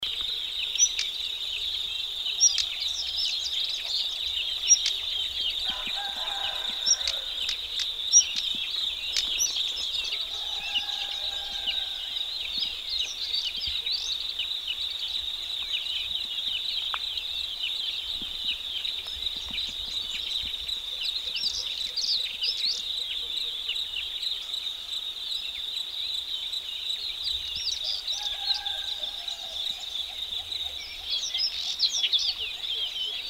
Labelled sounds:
Madagascar Stonechat (Saxicola sibilla)
- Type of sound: song
- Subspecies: sibilla
- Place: Andasibe, Perinet, Toamasina, Madagascar
- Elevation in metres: 950
- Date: 2013-11-06 04:45